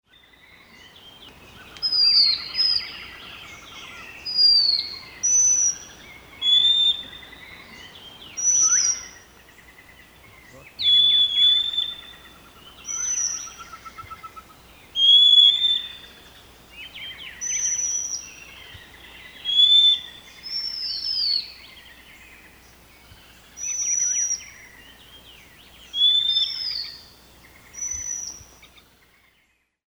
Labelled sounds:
Plumbeous-backed Thrush (Turdus reevei)
- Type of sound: call
- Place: Loja: 'Reserva Jorupe' ca. 4 km E Macará, Ecuador
- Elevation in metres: 500